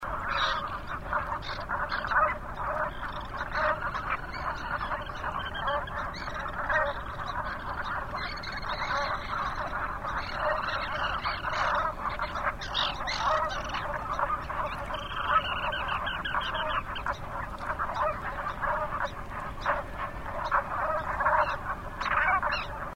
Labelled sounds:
Black Turnstone (Arenaria melanocephala)
- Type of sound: call, flight call, group call
- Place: United States Samish Island, Skagit Co., WA, United States
- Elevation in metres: 20
- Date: 2009-12-26 14:30